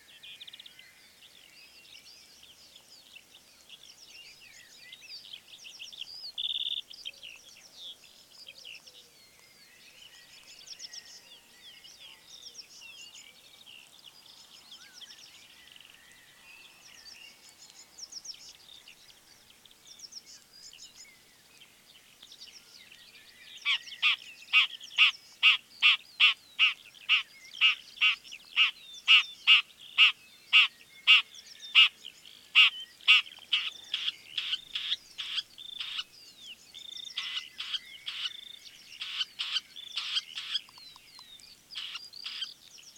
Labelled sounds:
Red-backed Shrike (Lanius collurio)